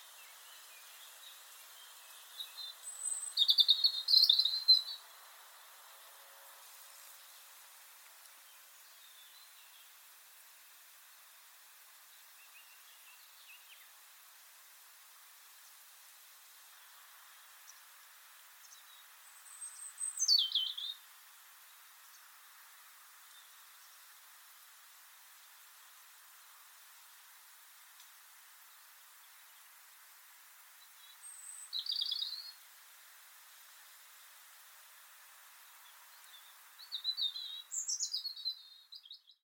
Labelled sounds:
European Robin (Erithacus rubecula)
- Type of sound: song